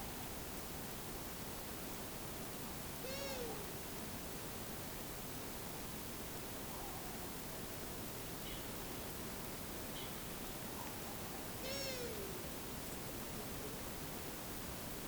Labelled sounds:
Grey Partridge (Perdix perdix)